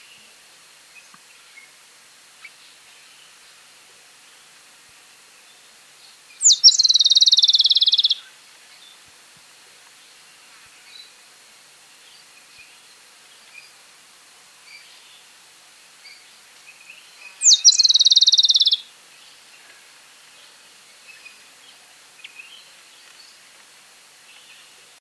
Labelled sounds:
Dusky Sunbird (Cinnyris fuscus)
- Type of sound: song